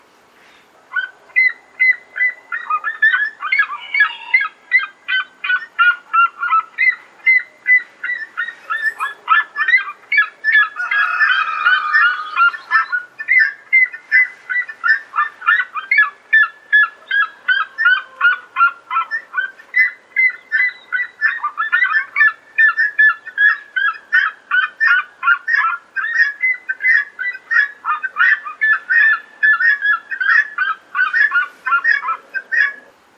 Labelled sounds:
Red-legged Seriema (Cariama cristata)
- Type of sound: duet, song
- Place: Cristianópolis, Fazenda Marco Polo - Goiás, Brazil
- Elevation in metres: 800
- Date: 2022-07-10 7:14